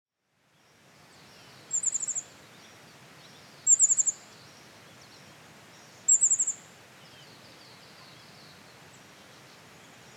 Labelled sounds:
Rufous-fronted Bushtit (Aegithalos iouschistos)
- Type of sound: call
- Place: Polangpati, Rasuwa, Bagmati Province, Nepal
- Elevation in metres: 3100
- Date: 2023-03-05 08:30